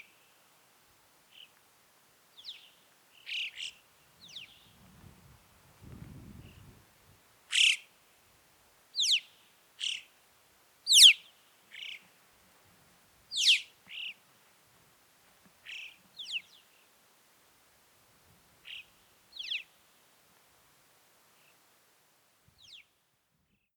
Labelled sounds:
Alpine Chough (Pyrrhocorax graculus)
- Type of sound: flight call